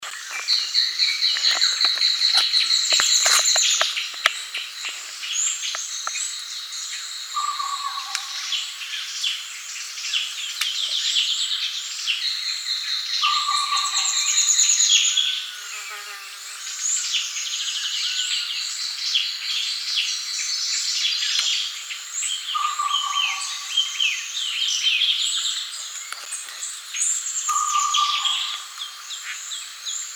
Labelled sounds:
Nuthatch Vanga (Hypositta corallirostris)
- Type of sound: call
- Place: Mantadia trail, Mantadia NP, Toamasina Prov., Madagascar
- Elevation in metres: 1000
- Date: 2008-11-30 09:30
- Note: Response to playback; the high-pitched slow trill (identification not visually confirmed)